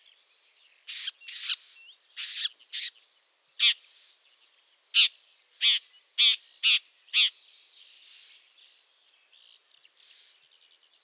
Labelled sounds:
Red-backed Shrike (Lanius collurio)